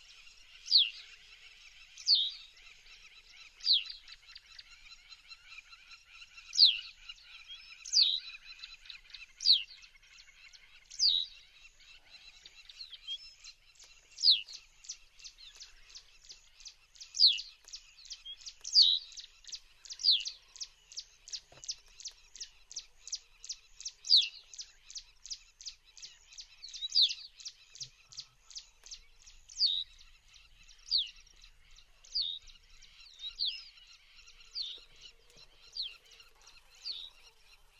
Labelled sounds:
Plain-backed Pipit (Anthus leucophrys)
- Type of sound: song